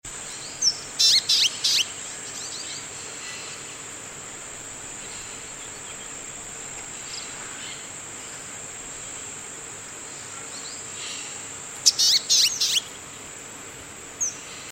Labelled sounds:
White-bellied Sunbird (Cinnyris talatala)
- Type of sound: call
- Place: Mokuti Lodge, Namibia
- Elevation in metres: 1100
- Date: 2009-11-17 14:23